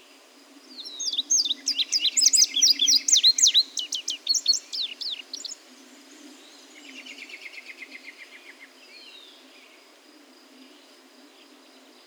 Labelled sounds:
Indigo Bunting (Passerina cyanea)
- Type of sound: song